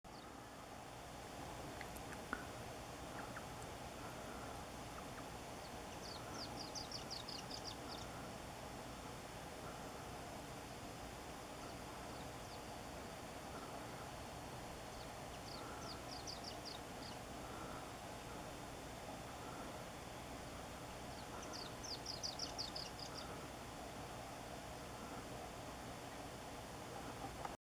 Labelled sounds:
Chestnut-bellied Flowerpiercer (Diglossa gloriosissima)
- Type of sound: song
- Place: PNN TATAMÁ, Colombia
- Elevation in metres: 3600
- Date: 2013-07-23 07:00